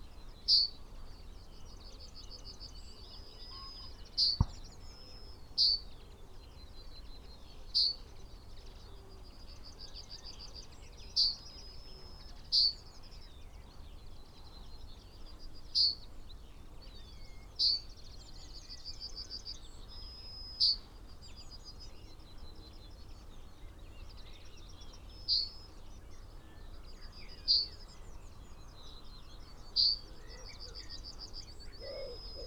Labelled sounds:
Yellowhammer (Emberiza citrinella)
- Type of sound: call